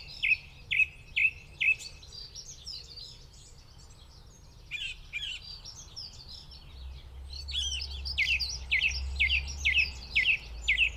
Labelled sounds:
Song Thrush (Turdus philomelos)
- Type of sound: song